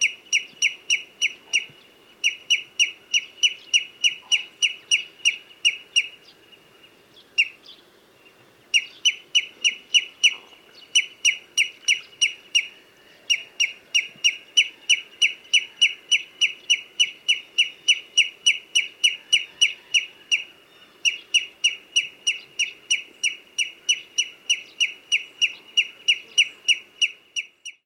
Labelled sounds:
Common Greenshank (Tringa nebularia)
- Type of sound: call